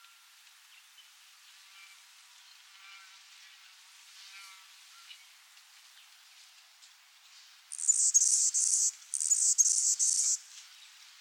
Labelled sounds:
Anna's Hummingbird (Calypte anna)
- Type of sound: song